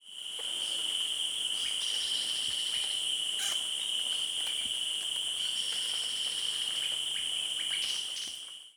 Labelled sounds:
McConnell's Flycatcher (Mionectes macconnelli)
- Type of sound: call
- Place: Roura, crique Nancibo, French Guiana
- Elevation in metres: 40
- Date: 2021-05-08 09:30